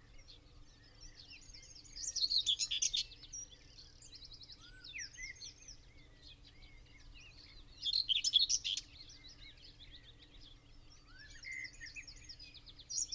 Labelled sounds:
Common Whitethroat (Curruca communis)
- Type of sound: song